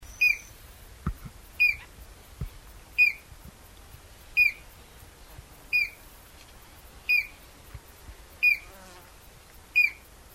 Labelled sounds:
Collared Crescentchest (Melanopareia torquata)
- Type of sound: song
- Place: Emas National Park, Goias state, Brazil
- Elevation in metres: 900
- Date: 2009-05-04